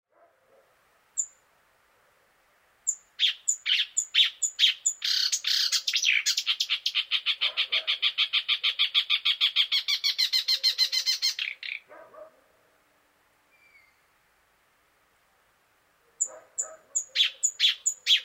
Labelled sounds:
Marsh Warbler (Acrocephalus palustris)
- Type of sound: song
- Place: Gmina Lipowiec Kościelny (near Mlawa), Mława County, Masovian Voivodeship, Poland
- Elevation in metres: 140
- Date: 2014-06-12 01:30
- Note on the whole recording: Habitat: garden in the suburbs